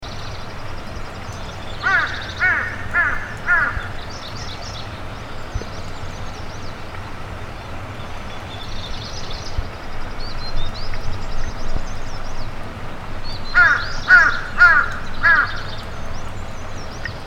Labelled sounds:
Large-billed Crow (Corvus macrorhynchos)
- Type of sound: call
- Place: Foping Nature Reserve, Qinling Mountains, Shaanxi, China
- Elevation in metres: 1600
- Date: 2012-05-24 09:00